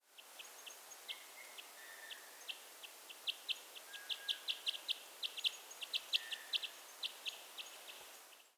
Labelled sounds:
Red Crossbill (Loxia curvirostra)
- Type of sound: flight call
- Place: Kanaküla, Saarde Parish, Pärnu maakond, Estonia
- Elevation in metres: 40
- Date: 2020-03-22 10:00
- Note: N11